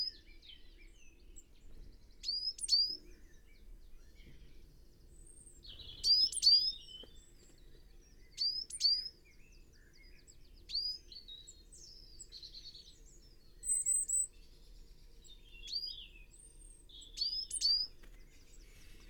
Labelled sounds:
Coal Tit (Periparus ater)
- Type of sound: call, song
- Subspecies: britannicus
- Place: Ryedale District (near Helperthorpe), North Yorkshire, England, United Kingdom
- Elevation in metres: 80
- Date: 2018-04-13 04:30
- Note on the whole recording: Coal tit call ... song ... not filtered ... parabolic ... background noise